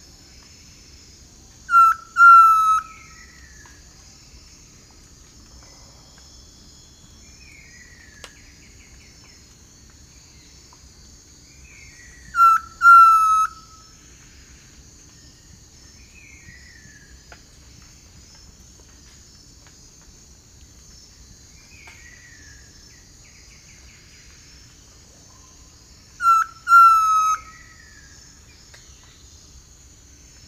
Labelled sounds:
Ochre-striped Antpitta (Grallaria dignissima)
- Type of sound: song